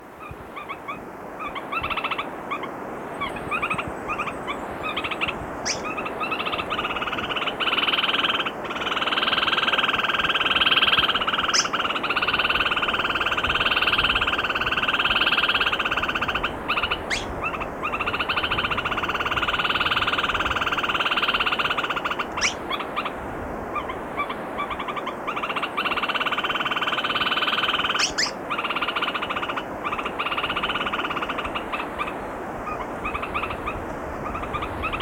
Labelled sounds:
Merida Tapaculo (Scytalopus meridanus)
- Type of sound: song 1
- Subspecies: meridanus
- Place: Páramo del Zumbador, Tachira, Venezuela
- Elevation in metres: 2500
- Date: 1996-12-17 06:00
- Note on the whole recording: ID certainty 100%. (Archiv. tape 48 side B track 1 seq. B)